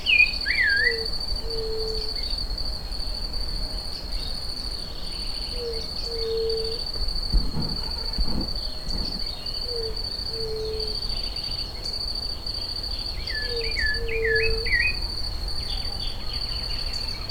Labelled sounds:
Rufous-bellied Thrush (Turdus rufiventris)
- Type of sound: song